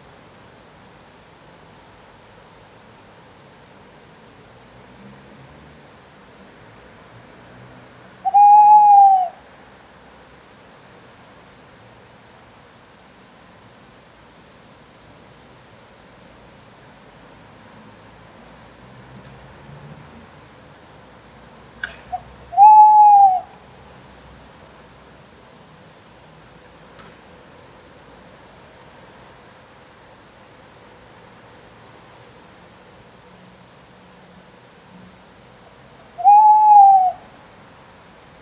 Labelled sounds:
Tawny Owl (Strix aluco)
- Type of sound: call